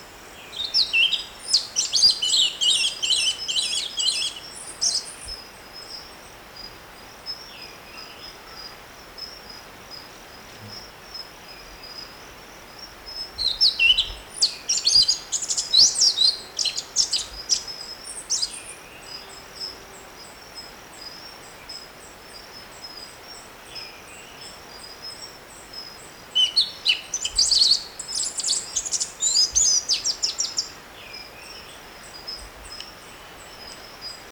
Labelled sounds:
Yellow-legged Thrush (Turdus flavipes)
- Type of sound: song